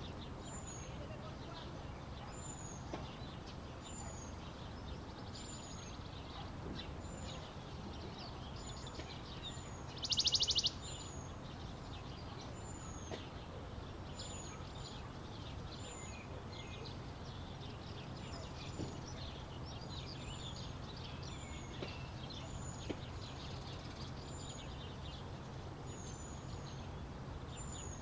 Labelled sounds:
Western Bonelli's Warbler (Phylloscopus bonelli)
- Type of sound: song